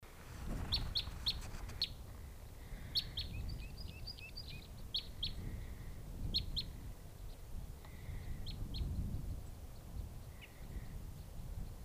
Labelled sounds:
Red Crossbill (Loxia curvirostra)
- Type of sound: call
- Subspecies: curvirostra
- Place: above Marlstein, Faltegartenköpfl, Stubaier Alpen, Tirol, Austria
- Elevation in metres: 1900
- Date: 2011-02-24 14:03
- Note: 'glip'-call adult; probably different bird as previous recordings; quite numerous